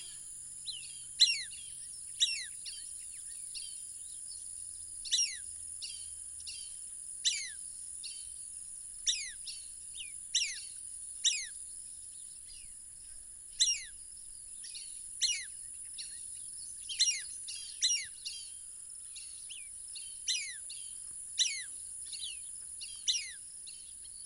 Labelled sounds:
Black-bellied Whistling Duck (Dendrocygna autumnalis)
- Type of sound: alarm call